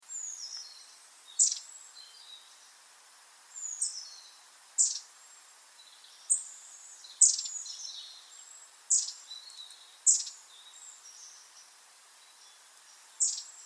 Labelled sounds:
Long-tailed Tit (Aegithalos caudatus)
- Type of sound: call
- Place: Pinhal da Gelfa (near Vila Praia de Âncora), Caminha, Viana do Castelo, Portugal
- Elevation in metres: 10
- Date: 2021-04-27 12:53